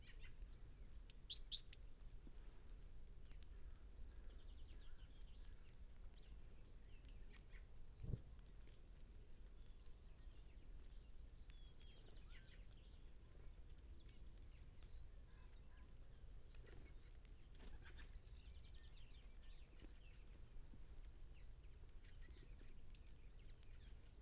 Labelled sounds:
Great Tit (Parus major)
- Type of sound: call
- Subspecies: newtoni
- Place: Ryedale District (near West Heslerton), North Yorkshire, England, United Kingdom
- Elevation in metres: 170
- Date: 2018-04-09 05:47